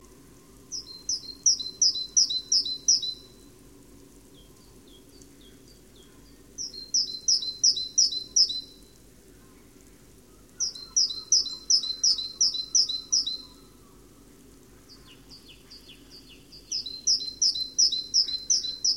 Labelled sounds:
Great Tit (Parus major)
- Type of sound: song
- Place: Straumsbukta SNI, Norway
- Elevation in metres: 25
- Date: 2012-03-22 05:00
- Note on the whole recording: Telinga stereo, Zoom H4n, on tripod